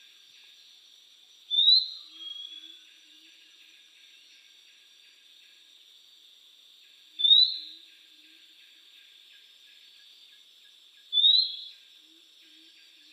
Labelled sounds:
Malayan Black-capped Babbler (Pellorneum nigrocapitatum)
- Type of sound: song